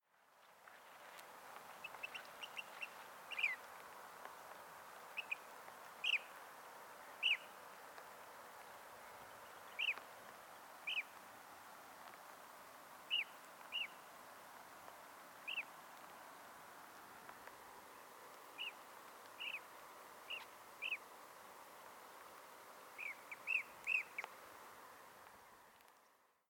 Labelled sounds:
Blue-cheeked Bee-eater (Merops persicus)
- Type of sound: call, flight call
- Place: Lulu Island, Abu Dhabi, United Arab Emirates
- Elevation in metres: 0
- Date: 2019-09-20 08:30
- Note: Four birds perched on bare snags on bush in desert. Calling when perched and then taking off